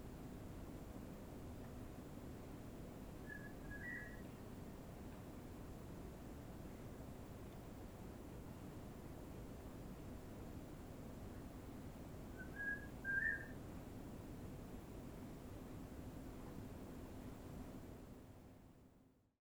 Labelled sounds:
Fairy Pitta (Pitta nympha)
- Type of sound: nocturnal song
- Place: Tianlin Community, Shanghai, China
- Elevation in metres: 10
- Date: 2022-05-30 02:24